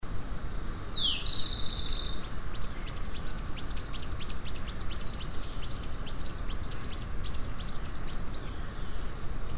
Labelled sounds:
Rufous-browed Conebill (Conirostrum rufum)
- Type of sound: song
- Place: Humedal de Cordoba, Bogota, Cundinamarca, Colombia
- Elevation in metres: 2600
- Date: 2007-08-10 10:30